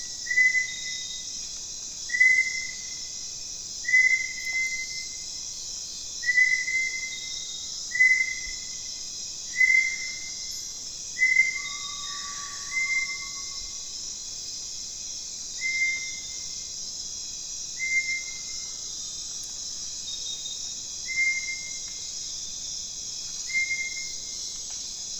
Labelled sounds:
Bartlett's Tinamou (Crypturellus bartletti)
- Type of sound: song